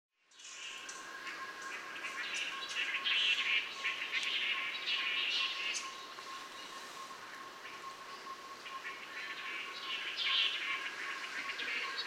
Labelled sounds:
Black-throated Wattle-eye (Platysteira peltata)
- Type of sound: song
- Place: Mbulo forest, North-western province, Zambia
- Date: 2019-09-27 07:30